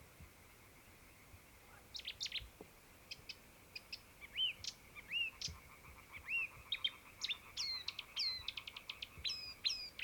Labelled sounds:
Marsh Warbler (Acrocephalus palustris)
- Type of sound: song